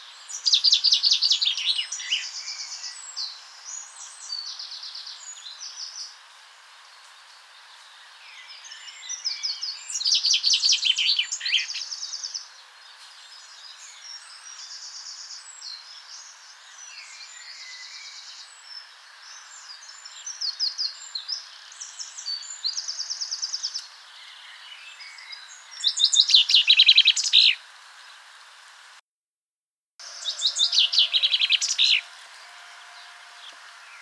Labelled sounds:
Common Chaffinch (Fringilla coelebs)
- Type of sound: song
- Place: Arzano, Finistère, Bretagne, France
- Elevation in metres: 60
- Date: 2017-04-19 10:29
- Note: Zoom H6 and Wildtronics parabole